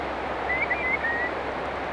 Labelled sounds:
Common Redshank (Tringa totanus)
- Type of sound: complex whistles, nocturnal flight call
- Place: Île-de-Sein, Finistère, Bretagne, France
- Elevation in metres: 0
- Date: 2020-09-03 01:00